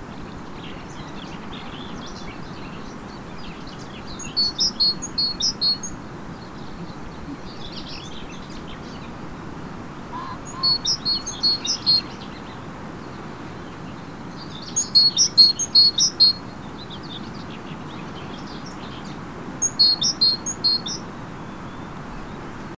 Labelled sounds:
Great Tit (Parus major)
- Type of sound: song